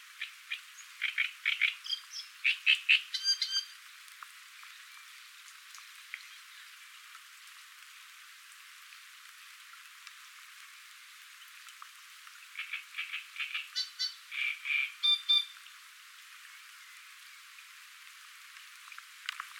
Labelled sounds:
Great Reed Warbler (Acrocephalus arundinaceus)
- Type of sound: song